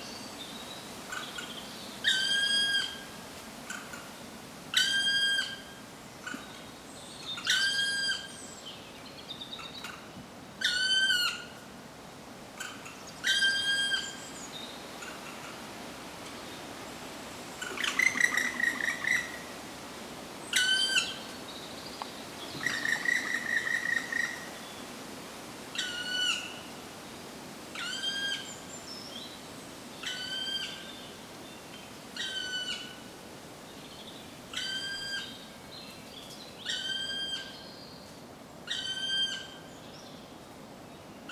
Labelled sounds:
Black Woodpecker (Dryocopus martius)